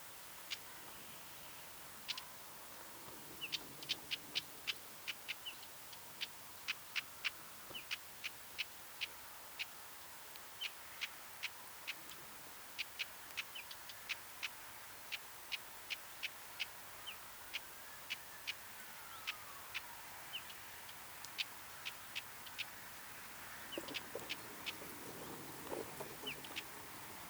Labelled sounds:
Booted Warbler (Iduna caligata)